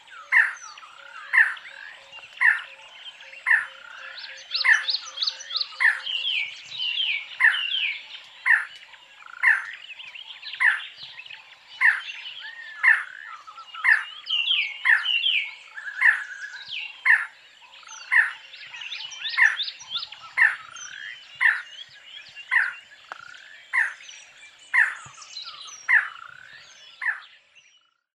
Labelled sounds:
Black-throated Barbet (Tricholaema melanocephala)
- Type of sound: call